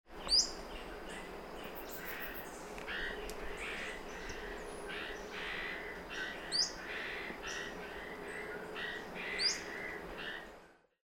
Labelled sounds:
Salvadori's Antwren (Myrmotherula minor)
- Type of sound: call
- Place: Microregion of Caraguatatuba, São Paulo, Brazil
- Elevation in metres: 50
- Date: 2012-05-27 12:30